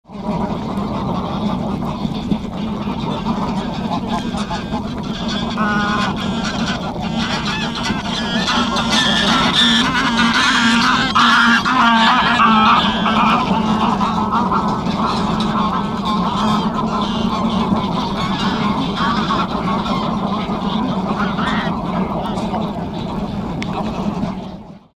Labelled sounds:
Greylag Goose (Anser anser)
- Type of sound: call, flight call
- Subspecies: anser
- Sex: female, male
- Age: adult
- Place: Gmina Somianka (near Somianka-Parcele), Powiat wyszkowski, Mazowieckie, Poland
- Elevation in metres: 100
- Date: 2021-01-24 11:00
- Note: Flock of some tens of birds flying over the hundreds resting birds on the field